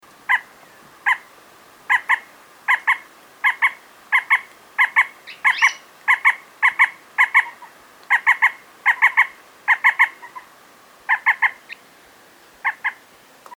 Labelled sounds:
Blackish Tapaculo (Scytalopus latrans)
- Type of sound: call
- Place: Utuana NR, Loja, Ecuador
- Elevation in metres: 2500
- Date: 2018-03-27